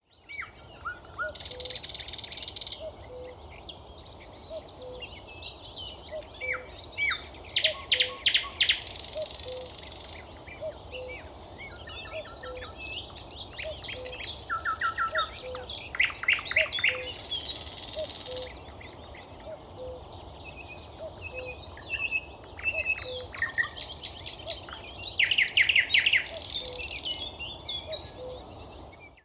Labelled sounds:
Thrush Nightingale (Luscinia luscinia)
- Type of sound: song
- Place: Herculesdammarna, Kristianstad Skåne län, Sweden
- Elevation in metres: 0
- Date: 2019-05-28 06:30